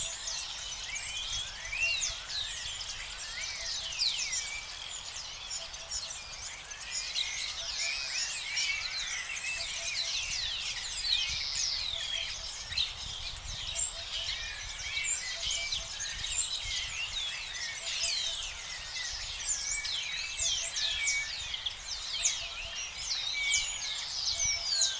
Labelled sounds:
Spotless Starling (Sturnus unicolor)